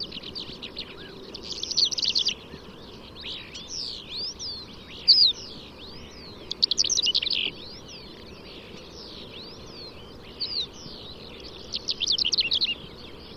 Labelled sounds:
Greater Short-toed Lark (Calandrella brachydactyla)
- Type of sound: song